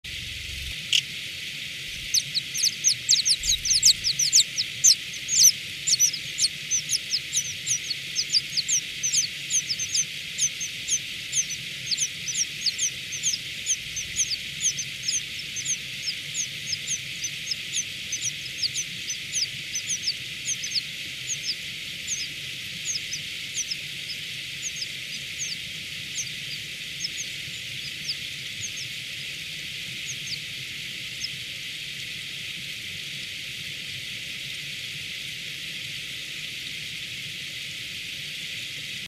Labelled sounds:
White-throated Dipper (Cinclus cinclus)
- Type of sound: begging call, call
- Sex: female, male
- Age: juvenile
- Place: Selva de Irati, Spain
- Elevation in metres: 800
- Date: 2017-04-28